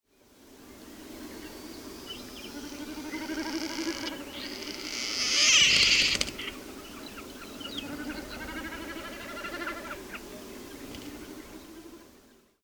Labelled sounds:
Common Snipe (Gallinago gallinago)
- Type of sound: call, creeky call
- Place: Magön, Tierp, Uppsala län, Sweden
- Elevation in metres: 20
- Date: 2016-05-05 22:20